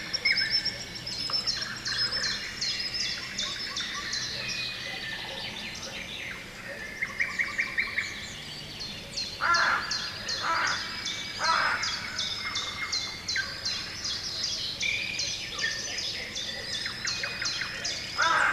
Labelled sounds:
Common Chiffchaff (Phylloscopus collybita)
- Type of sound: song